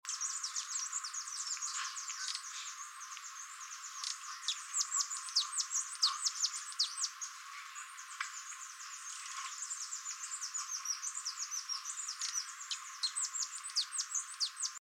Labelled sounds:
Tyrian Metaltail (Metallura tyrianthina)
- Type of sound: song
- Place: Bogotá, Cerro de Monserrate, Colombia
- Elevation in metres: 3200
- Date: 2021-12-24 08:00